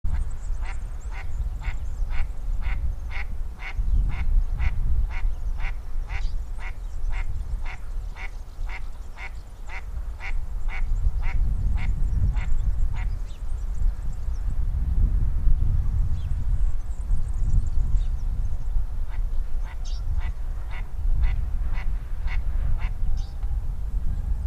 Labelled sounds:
Mallard (Anas platyrhynchos)
- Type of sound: call
- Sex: female
- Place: corredor del guadaíra, sevilla, andalucía, Spain
- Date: 2015-03-03
- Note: A little river with natural vegetation as Tamarix. Un pequeño río con vegetación natural en las orillas, sobre todo tarays